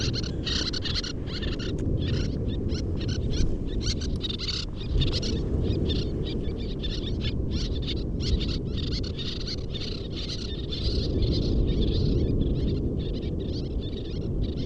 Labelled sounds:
Little Tern (Sternula albifrons)
- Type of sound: call
- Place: Ireland (near Kilcoole), Wicklow, County Wicklow, Ireland
- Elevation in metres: 30
- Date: 2021-05-05 17:00